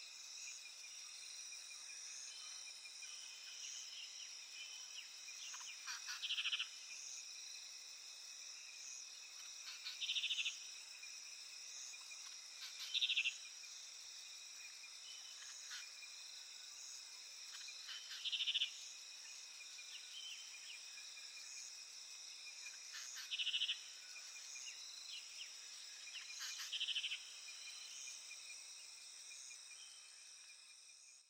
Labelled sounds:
Chattering Cisticola (Cisticola anonymus)
- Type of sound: song